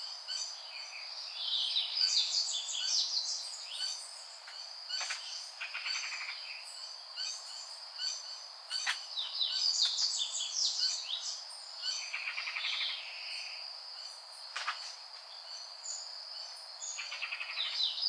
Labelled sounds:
Green Hermit (Phaethornis guy)
- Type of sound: song